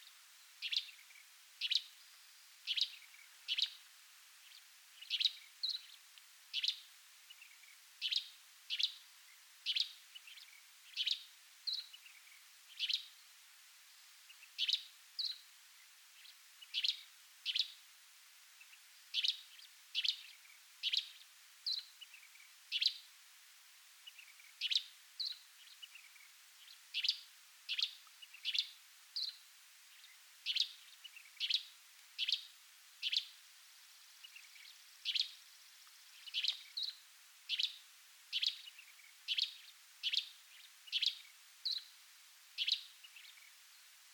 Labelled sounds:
American Grey Flycatcher (Empidonax wrightii)
- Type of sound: dawn song